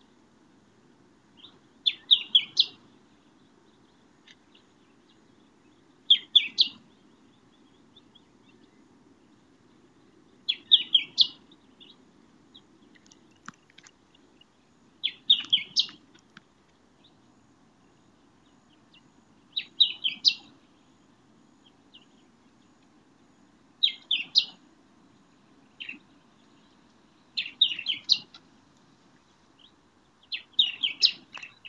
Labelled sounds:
Grey Sunbird (Cyanomitra veroxii)
- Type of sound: song